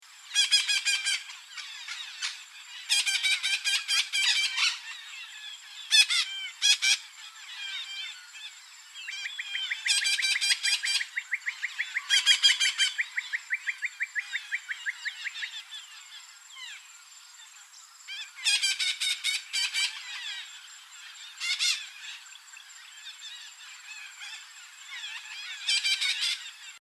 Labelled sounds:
Red-breasted Parakeet (Psittacula alexandri)
- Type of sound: song
- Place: Cat Tien National Park, Cochinchina, Vietnam